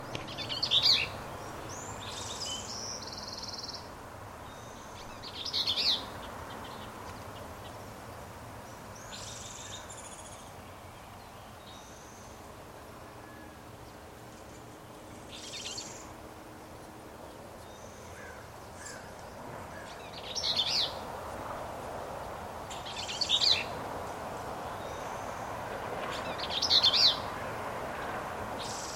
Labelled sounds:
Bell's Vireo (Vireo bellii)
- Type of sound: song
- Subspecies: pusillus
- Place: Redlands, San Bernardino County, California, United States
- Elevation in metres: 440
- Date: 2015-06-03 08:14
- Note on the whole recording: Bird heard along heavily wooded portion of San Timoteo Creek along with several others in same general area. Recording taken with Olympus LS-10 and converted to mp3 format